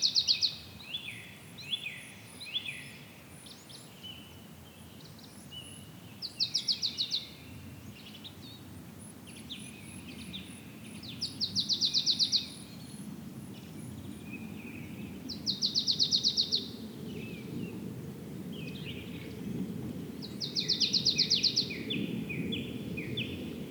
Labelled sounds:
Marsh Tit (Poecile palustris)
- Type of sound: song